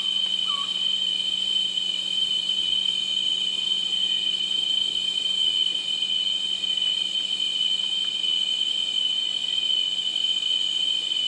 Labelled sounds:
Red-naped Trogon (Harpactes kasumba)
- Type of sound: song